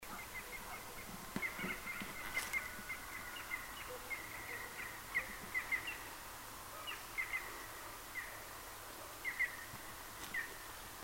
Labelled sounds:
Black Woodpecker (Dryocopus martius)
- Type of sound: call
- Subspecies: martius
- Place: Secymin, Middle Vistula River, Poland
- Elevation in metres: 70
- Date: 2010-11-21 11:30